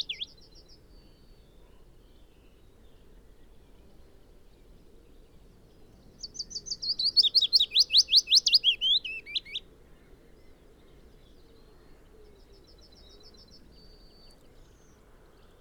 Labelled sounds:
Willow Warbler (Phylloscopus trochilus)
- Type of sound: song